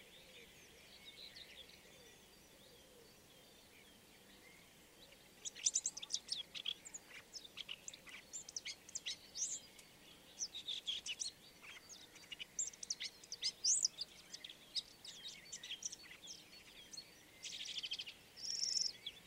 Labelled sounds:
Red-backed Shrike (Lanius collurio)